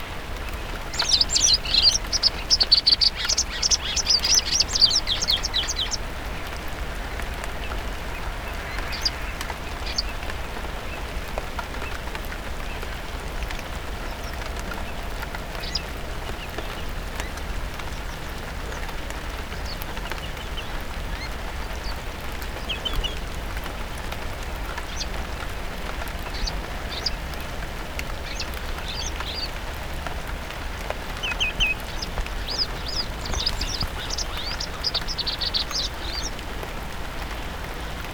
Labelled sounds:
White Wagtail (Motacilla alba)
- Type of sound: song